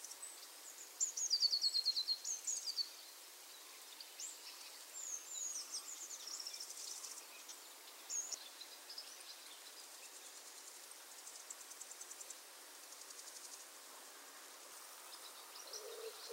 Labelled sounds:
Eurasian Blue Tit (Cyanistes caeruleus)